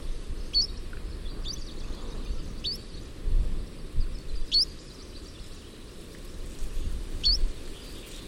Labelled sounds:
Three-banded Plover (Charadrius tricollaris)
- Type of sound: call
- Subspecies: bifrontatus
- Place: Ankarafantsika Nature Reserve, plateau, Madagascar
- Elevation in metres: 150
- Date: 2017-11-15 10:30